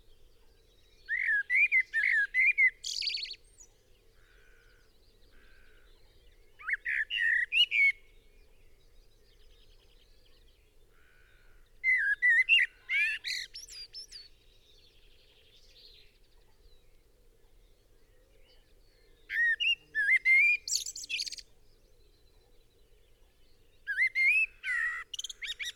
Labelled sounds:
Common Blackbird (Turdus merula)
- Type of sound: song